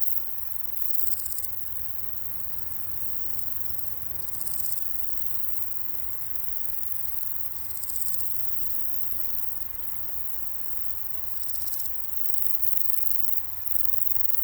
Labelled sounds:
Bicolorana bicolor
- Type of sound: calling song